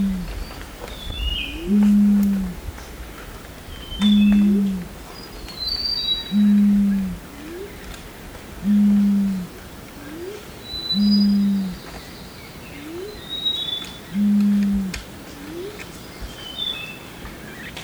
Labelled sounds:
Sombre Pigeon (Cryptophaps poecilorrhoa)
- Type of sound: song